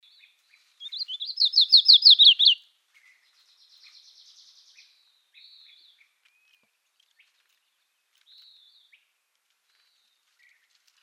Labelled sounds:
Painted Whitestart (Myioborus pictus)
- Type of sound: song
- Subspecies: pictus
- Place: South Fork Cave Creek Canyon, Chiricahua Mountains, Cochise County, Arizona, United States
- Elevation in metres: 1500
- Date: 2016-05-28 06:30